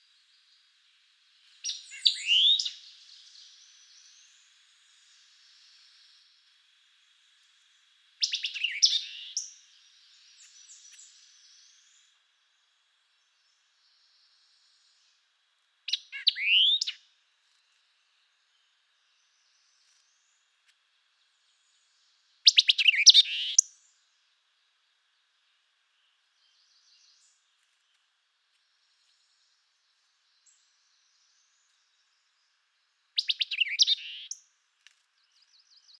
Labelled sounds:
White-eyed Vireo (Vireo griseus)
- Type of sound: song